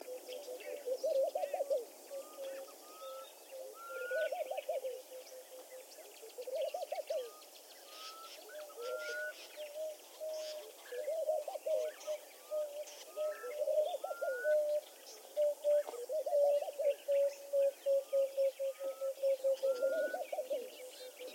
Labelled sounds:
Laughing Dove (Spilopelia senegalensis)
- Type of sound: song
- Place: Usambara foothills, Mtae, Tanzania
- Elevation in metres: 750
- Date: 2011-11-29 07:00
- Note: H4N RØDE VIDEO MIC